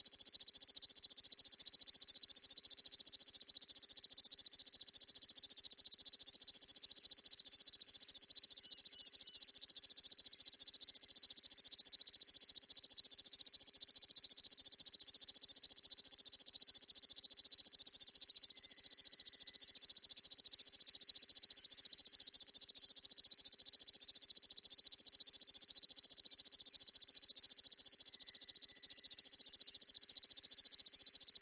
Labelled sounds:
River Warbler (Locustella fluviatilis)
- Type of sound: song